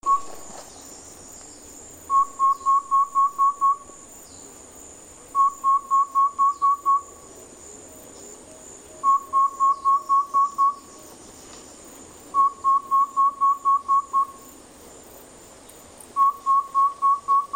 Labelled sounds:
White-spotted Flufftail (Sarothrura pulchra)
- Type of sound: call
- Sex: male
- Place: Stingless Bee Road, Odumase Abrafo, Twifo, Central, Ghana
- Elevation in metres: 140
- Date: 2018-03-21 08:00
- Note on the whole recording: Calling nicely along Stingless Bee Road